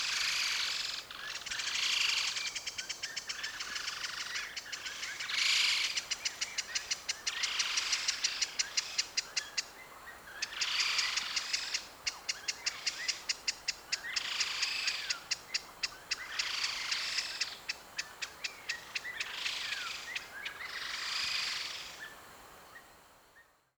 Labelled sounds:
White-cheeked Laughingthrush (Pterorhinus vassali)
- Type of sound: call
- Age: adult
- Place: Ho Tuyen Lam, Da Lat, Vietnam
- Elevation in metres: 1400
- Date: 2024-01-04 16:30